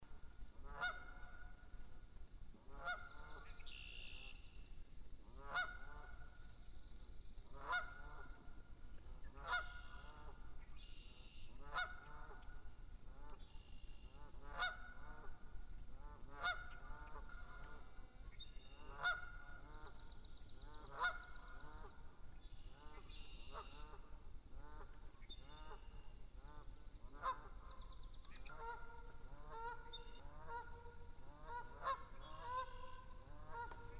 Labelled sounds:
Canada Goose (Branta canadensis)
- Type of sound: alarm call
- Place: Watts Flats WMA, Harmony Township (near Panama), Chautauqua County, New York, United States
- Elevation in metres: 440
- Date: 2019-04-29 08:00
- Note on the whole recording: 2 birds on the water at about 200 feet away. They were on alert, but not ready to flush